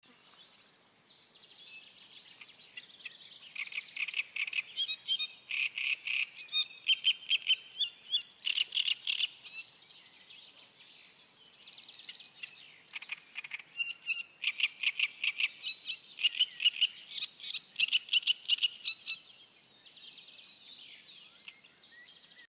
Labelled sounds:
Great Reed Warbler (Acrocephalus arundinaceus)
- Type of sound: song
- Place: Gmina Białowieża (near Białowieża), hajnowski, podlaskie, Poland
- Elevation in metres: 160
- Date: 2016-05-30 07:00
- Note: Singing from reeds on edge of Palace Park lake